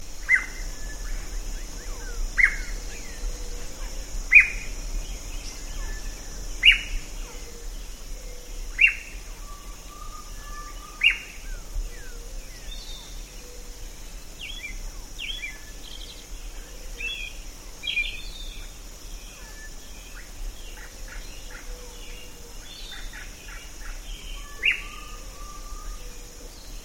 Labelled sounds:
Black-billed Thrush (Turdus ignobilis)
- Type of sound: alarm call
- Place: Amazonia Lodge, Alto Madre de Dios, Peru
- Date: 2004-12-03 15:50
- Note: one individual, giving alarm calls after approach. Had been singing before. Bird chased another singing bird some time before. Distance to observer: 10m. Perch height: 3m